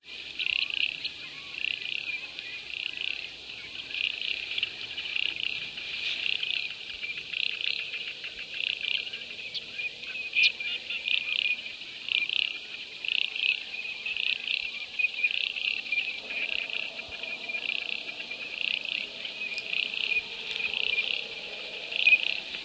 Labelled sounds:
Puna Teal (Spatula puna)
- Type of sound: call
- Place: Conococha lake, Ancash, Peru
- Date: 2008-07-27 07:00
- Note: ID certainty 100%. (Archiv. tape 532 side A track 170 seq. B)